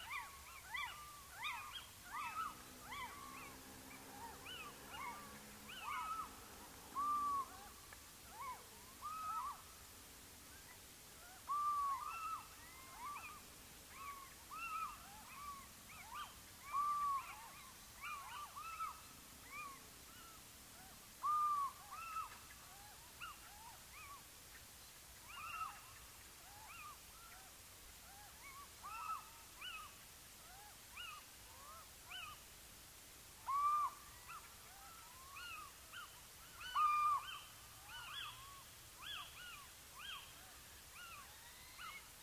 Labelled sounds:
Little Owl (Athene noctua)